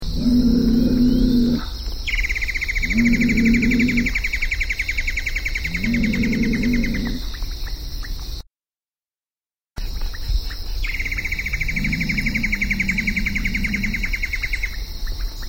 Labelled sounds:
Giant Antshrike (Batara cinerea)
- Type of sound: call
- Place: Samaipata, Santa Cruz 1630 -, Bolivia
- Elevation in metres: 1800
- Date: 1992-12-27 19:00